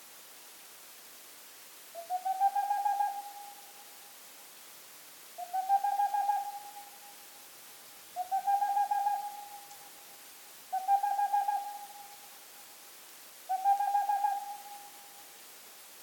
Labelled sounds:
Boreal Owl (Aegolius funereus)
- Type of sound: song